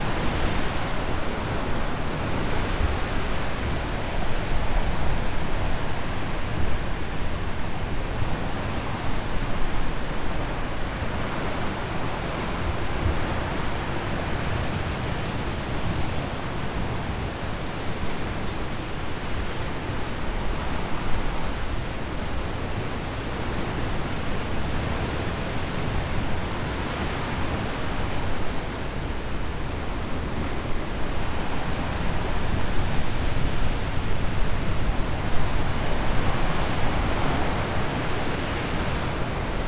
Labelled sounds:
Bananaquit (Coereba flaveola)
- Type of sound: song
- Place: Isla Tiburon, Ngäbe-Buglé Comarca, Panama
- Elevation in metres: 0
- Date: 2018-09-28 11:09